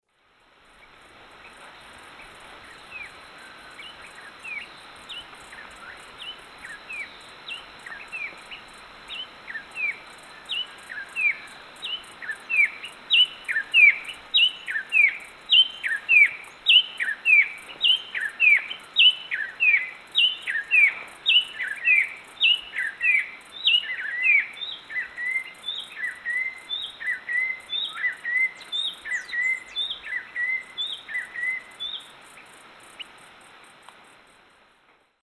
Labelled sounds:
Yellow-tailed Oriole (Icterus mesomelas)
- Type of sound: duet
- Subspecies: taczanowskii
- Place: Loja: Sozoranga area, Ecuador
- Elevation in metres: 1700